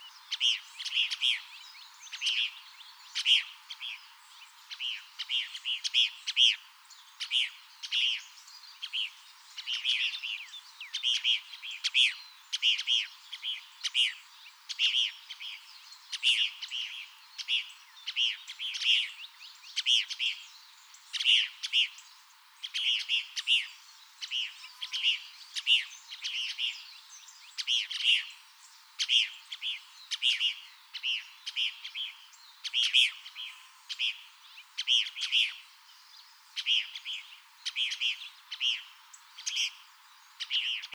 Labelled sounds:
Cassin's Kingbird (Tyrannus vociferans)
- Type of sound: call